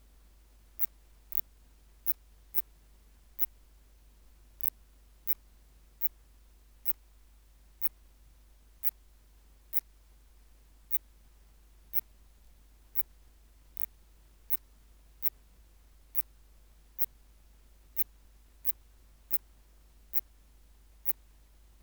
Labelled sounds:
Mediterranean Katydid (Phaneroptera nana)
- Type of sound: ? calling song